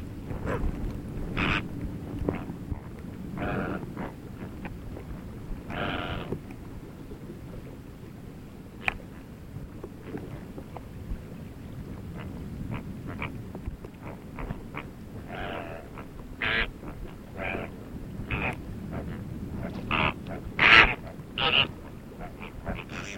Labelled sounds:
Greater Flamingo (Phoenicopterus roseus)
- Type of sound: call